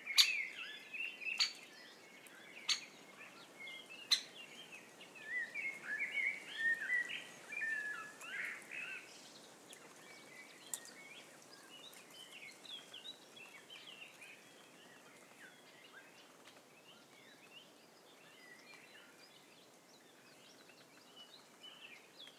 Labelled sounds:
Great Spotted Woodpecker (Dendrocopos major)
- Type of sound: call